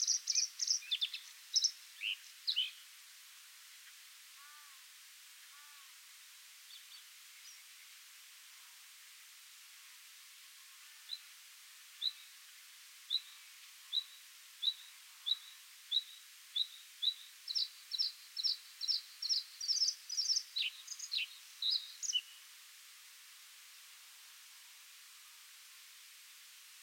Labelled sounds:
Bluethroat (Luscinia svecica)
- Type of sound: song